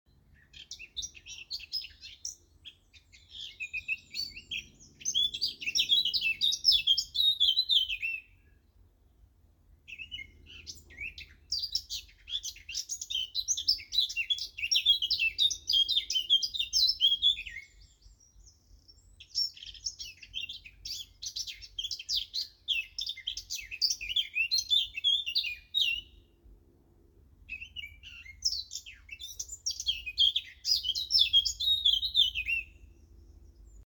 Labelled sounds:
Eurasian Blackcap (Sylvia atricapilla)
- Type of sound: song
- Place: Ashford District (near Woodchurch), Kent, England, United Kingdom
- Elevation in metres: 10
- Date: 2022-05-18 12:39